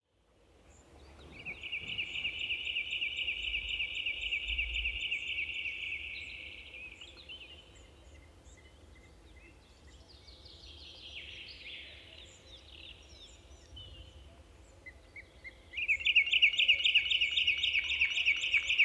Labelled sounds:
Wood Sandpiper (Tringa glareola)
- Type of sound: song
- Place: Stor-Bränntjärnmyran, Vindeln Municipality, Västerbottens län, Sweden
- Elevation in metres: 220
- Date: 2023-06-09 06:00